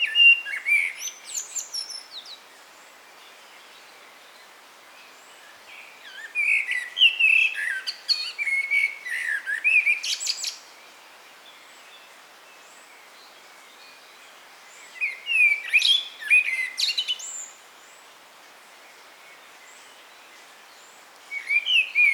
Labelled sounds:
Common Blackbird (Turdus merula)
- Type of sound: song